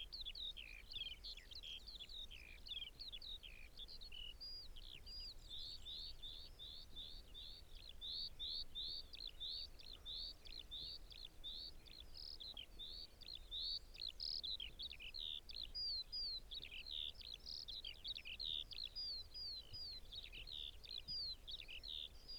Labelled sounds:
Eurasian Skylark (Alauda arvensis)
- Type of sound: song